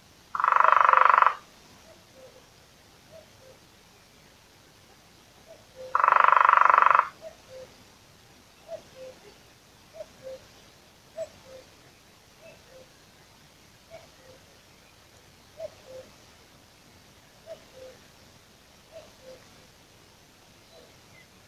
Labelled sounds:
Lesser Spotted Woodpecker (Dryobates minor)
- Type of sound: drumming